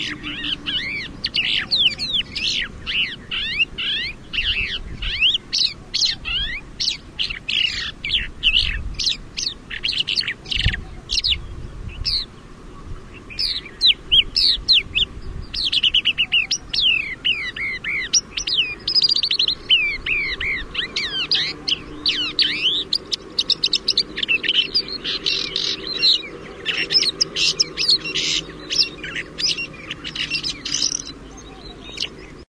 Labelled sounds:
Sykes's Lark (Galerida deva)
- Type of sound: song